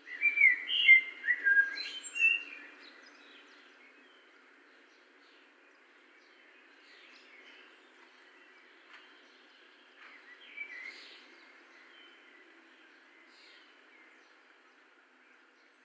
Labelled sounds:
Common Blackbird (Turdus merula)